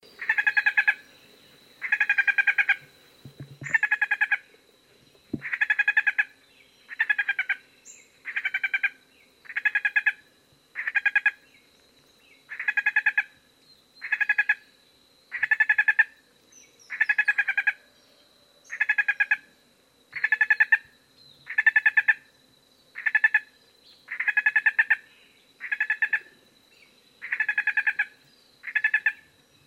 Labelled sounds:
Henna-hooded Foliage-gleaner (Clibanornis erythrocephalus)
- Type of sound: song
- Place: Quebrada Frejolillo - Piura, Peru
- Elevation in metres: 500
- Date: 2015-07-07 08:30